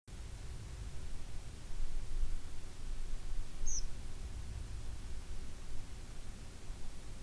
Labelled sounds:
Tree Pipit (Anthus trivialis)
- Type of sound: nocturnal flight call
- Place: Ternate (near Pacit), Provincia di Varese, Lombardia, Italy
- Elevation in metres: 300
- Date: 2017-09-12 01:00